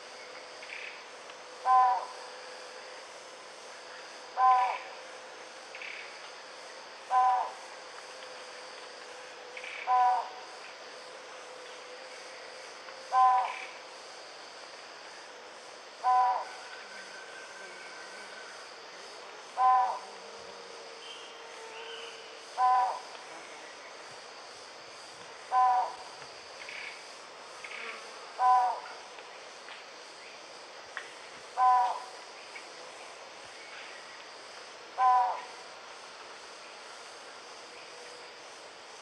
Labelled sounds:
Broad-billed Motmot (Electron platyrhynchum)